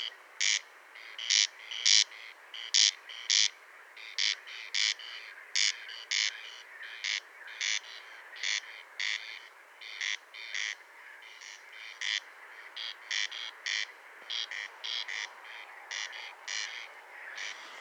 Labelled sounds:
Corn Crake (Crex crex)
- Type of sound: song